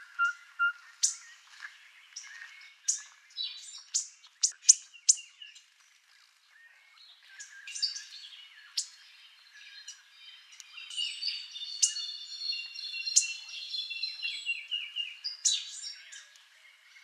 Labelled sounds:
Colima Pygmy Owl (Glaucidium palmarum)
- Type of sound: song